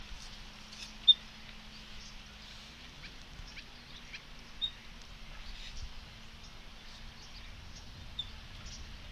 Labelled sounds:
Abert's Towhee (Melozone aberti)